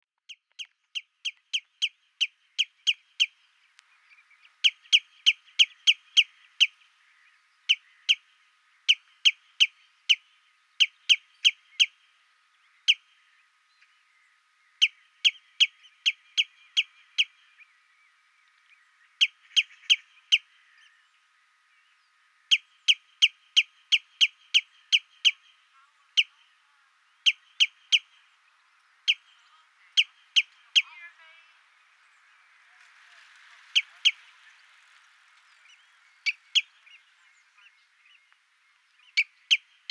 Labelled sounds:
Common Redshank (Tringa totanus)
- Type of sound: alarm call
- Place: Zierikzee, Schouwen-Duiveland, Zeeland, Netherlands
- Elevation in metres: 0
- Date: 2021-06-19 14:35